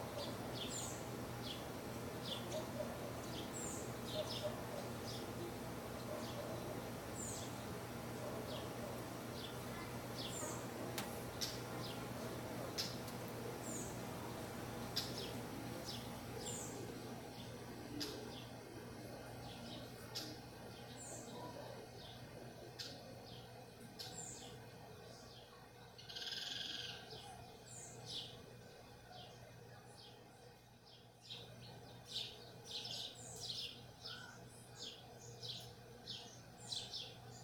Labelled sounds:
Yellow-chinned Spinetail (Certhiaxis cinnamomeus)
- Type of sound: song